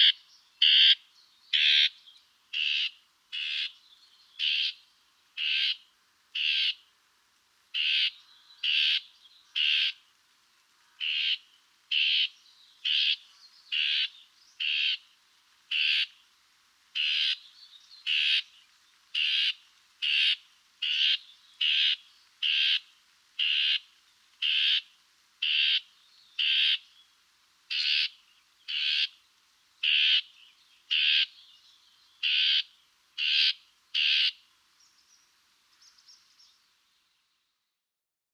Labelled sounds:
Common Whitethroat (Curruca communis)
- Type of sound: call